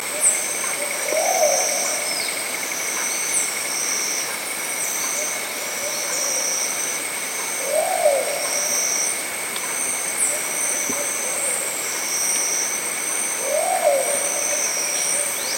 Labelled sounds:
Plumbeous Pigeon (Patagioenas plumbea)
- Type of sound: call
- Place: Kourou, piste de la Montagne Plomb, French Guiana
- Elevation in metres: 10
- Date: 2018-10-14 14:30